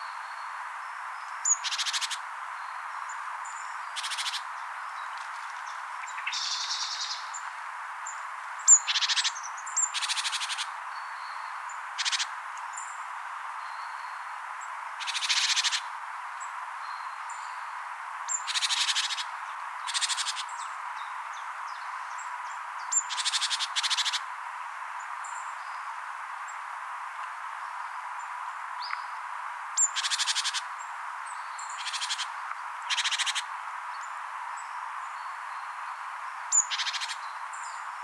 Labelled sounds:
Great Tit (Parus major)
- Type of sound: scolding